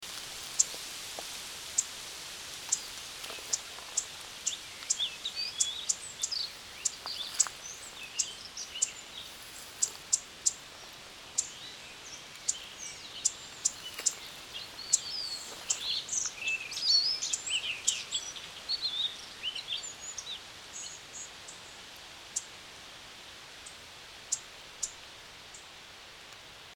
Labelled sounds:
Long-tailed Cisticola (Cisticola angusticauda)
- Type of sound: call
- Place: Lavushi Manda NP, Muchinga Province, Zambia
- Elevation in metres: 1300
- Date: 2023-09-02